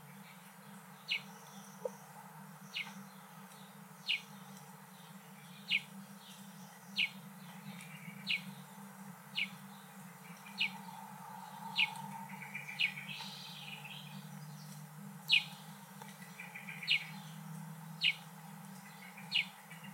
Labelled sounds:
Eurasian Tree Sparrow (Passer montanus)
- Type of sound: call